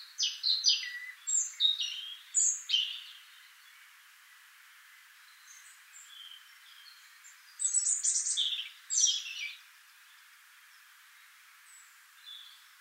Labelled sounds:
European Robin (Erithacus rubecula)
- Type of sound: song